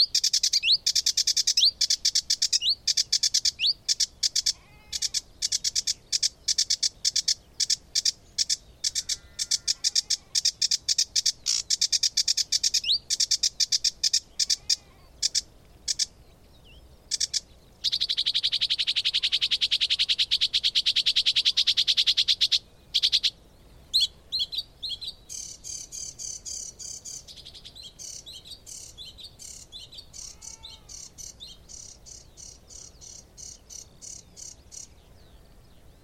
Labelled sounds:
Sedge Warbler (Acrocephalus schoenobaenus)
- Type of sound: song